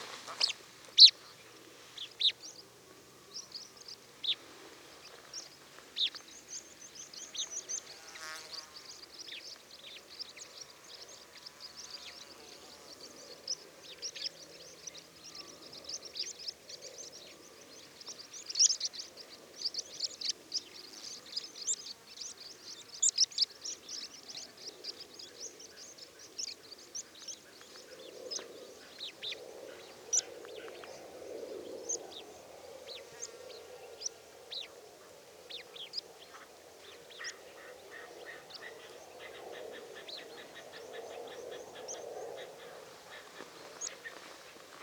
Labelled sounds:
Richard's Pipit (Anthus richardi)
- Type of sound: call, flight call
- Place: Mas Chauvet / ISTRES, France
- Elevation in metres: 30
- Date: 2021-11-21 10:00